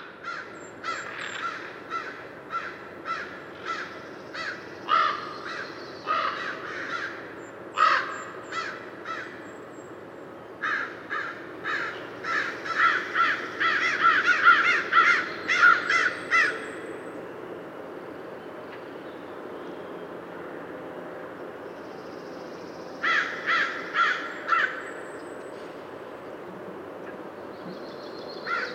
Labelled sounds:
Northern Raven (Corvus corax)
- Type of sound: call